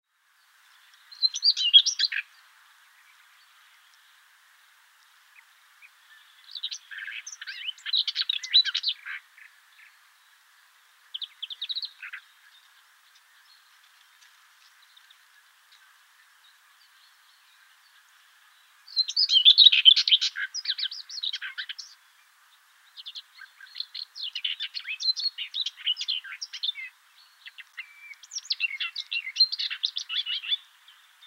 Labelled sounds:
Common Whitethroat (Curruca communis)
- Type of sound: call, song
- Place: Lümanda vald, Saaremaa, Estonia
- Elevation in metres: 0
- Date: 2017-05-15 11:58